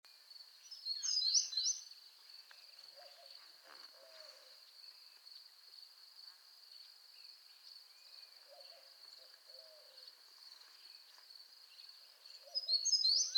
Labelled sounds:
Indigo Bunting (Passerina cyanea)
- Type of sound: song
- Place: Silver Creek, Cave Creek Canyon, Cochise County, Arizona, United States
- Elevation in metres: 1500
- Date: 2023-07-16 07:03